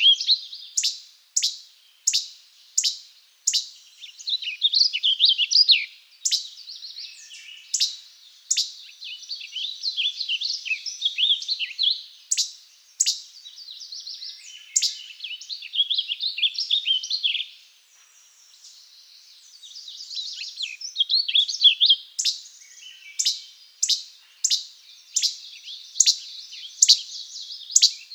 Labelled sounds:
Least Flycatcher (Empidonax minimus)
- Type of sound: song